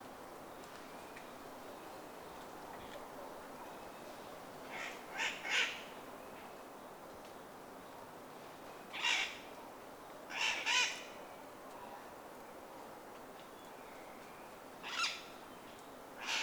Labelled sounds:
Scarlet-fronted Parakeet (Psittacara wagleri)
- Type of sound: call
- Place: Parque Regional Barbas-Bremen, Filandia, Quindio, Colombia
- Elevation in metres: 1800
- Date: 2013-01-22 16:00